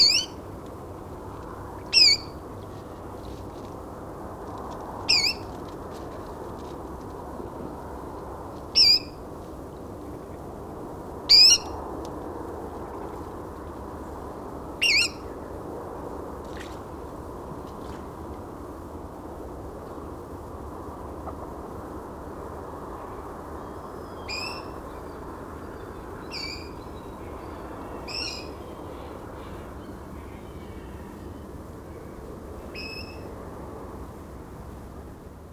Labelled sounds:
Water Rail (Rallus aquaticus)
- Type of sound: call
- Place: Fairburn Ings, North Yorkshire, England, United Kingdom
- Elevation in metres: 10
- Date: 1995-12-24